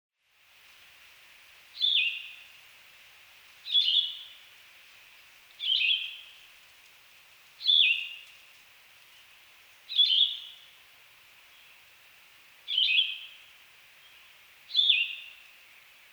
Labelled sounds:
Yellow-throated Vireo (Vireo flavifrons)
- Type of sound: song
- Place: Baxter's Hollow, Sauk County, Wisconsin, United States
- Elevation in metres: 340
- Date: 2011-05-17 17:32